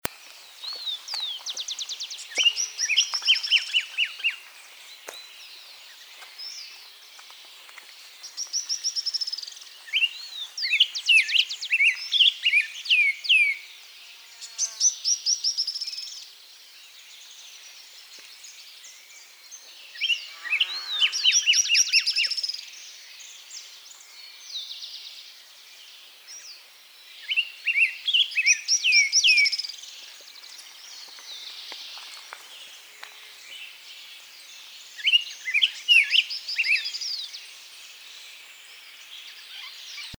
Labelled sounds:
Black-backed Grosbeak (Pheucticus aureoventris)
- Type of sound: song
- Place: Presa near Comarapa, Santa Cruz, Bolivia
- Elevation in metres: 1700
- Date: 2012-12-31 08:30